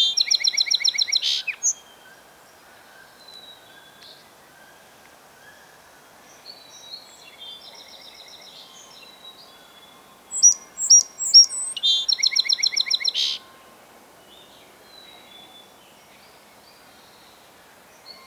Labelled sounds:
Song Sparrow (Melospiza melodia)
- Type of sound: song